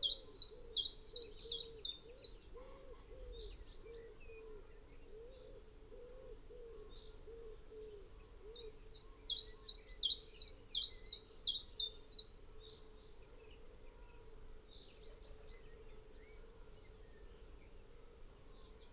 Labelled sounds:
Common Chiffchaff (Phylloscopus collybita)
- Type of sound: song